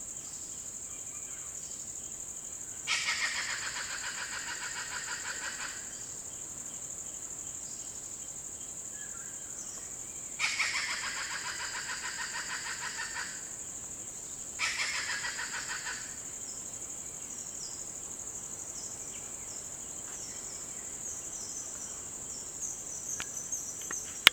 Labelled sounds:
Stork-billed Kingfisher (Pelargopsis capensis)
- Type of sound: alarm call